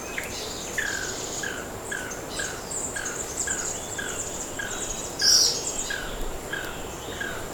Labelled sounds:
Slaty-headed Tody-Flycatcher (Poecilotriccus sylvia)
- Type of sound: call
- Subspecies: superciliaris
- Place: Tocaima, Cundinamarca, Colombia
- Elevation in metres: 400
- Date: 2018-08-19 07:45